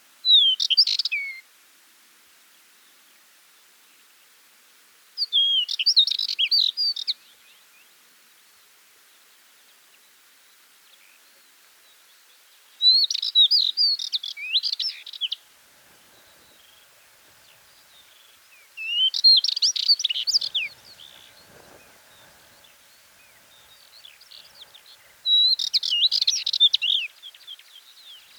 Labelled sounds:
Spectacled Warbler (Curruca conspicillata)
- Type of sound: song